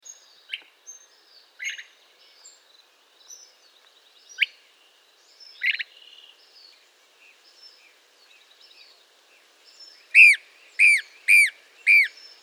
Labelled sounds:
Brown-crested Flycatcher (Myiarchus tyrannulus)
- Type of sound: call, duet
- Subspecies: magister
- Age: adult
- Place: Portal, Arizona, United States
- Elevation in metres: 1400
- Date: 2020-06-04 05:01
- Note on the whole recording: starting 20 m up on the dead limb of a tall Arizona Cypress; primary bird moved around often early, then settled into one sycamore tree; mostly one bird, then, about 3/4 of the way through, more from another (some duets 14:10 to 14:30, for instance); not much duetting or vocal interaction, just a steady stream of typical calls from the one bird after the dawn song that morning; interval shortened at 2:14 by 16 seconds to remove partial annotation; other territories in the background